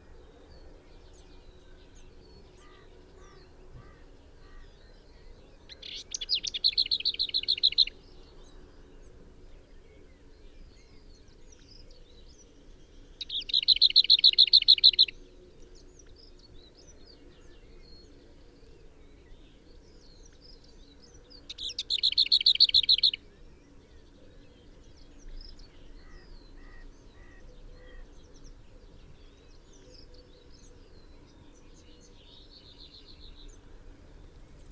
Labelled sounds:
Lesser Whitethroat (Curruca curruca)
- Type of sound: song